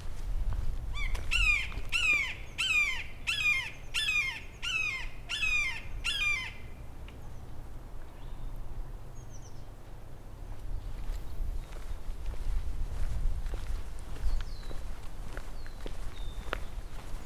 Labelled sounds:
Red-shouldered Hawk (Buteo lineatus)
- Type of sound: call